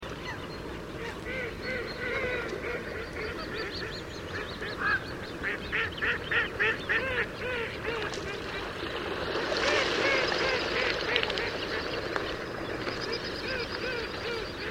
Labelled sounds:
Mallard (Anas platyrhynchos)
- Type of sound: call
- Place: Le Montellier, Ain, Auvergne-Rhône-Alpes, France
- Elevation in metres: 280
- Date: 2018-09-09 10:00